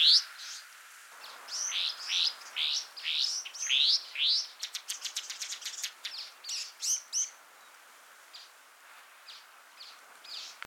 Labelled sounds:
Lynes's Cisticola (Cisticola distinctus)
- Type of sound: song